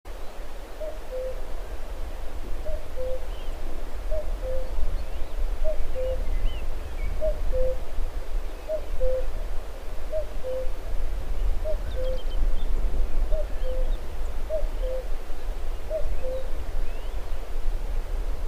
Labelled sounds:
Common Cuckoo (Cuculus canorus)
- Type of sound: song
- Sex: male
- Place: mirador de juan león, santiago pontones, jaén, andalucía, Spain
- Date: 2017-04-04